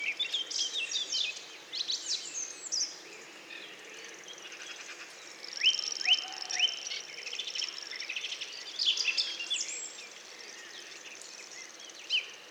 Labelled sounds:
Common Grasshopper Warbler (Locustella naevia)
- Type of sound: alarm call, call
- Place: Gif-sur-Yvette, Essonne, Île-de-France, France
- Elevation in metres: 70
- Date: 2020-07-26 06:00